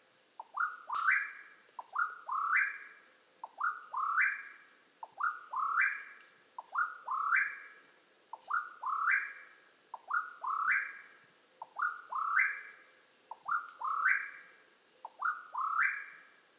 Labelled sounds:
Mexican Whip-poor-will (Antrostomus arizonae)